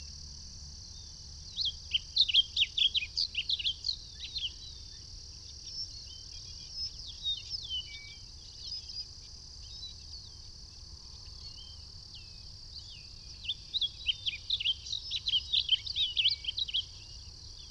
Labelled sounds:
Blue Grosbeak (Passerina caerulea)
- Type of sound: song
- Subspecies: eurhyncha
- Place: Presa San Ildefonso, Aculco, Estado de México, Mexico
- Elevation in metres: 2300
- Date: 2017-08-18 08:30